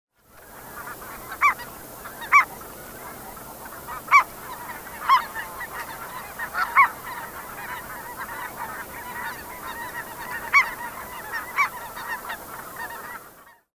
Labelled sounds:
Ross's Goose (Anser rossii)
- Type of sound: flight call
- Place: Vendel Road, Salton Sea NWR, Brawley, Imperial County, California, United States
- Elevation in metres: -70
- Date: 2017-12-30 14:25
- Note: one in flight, Ross' Geese in background (Snow Geese in area but I don't think I hear any here)